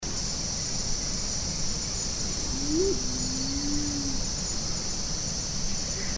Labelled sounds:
Chestnut-bellied Imperial Pigeon (Ducula brenchleyi)
- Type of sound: song
- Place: mid Baranaigasi Ridge, Makira, Solomon Islands
- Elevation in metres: 550
- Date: 2006-12-04 18:05
- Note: Not seen. Tape ref. R09_0042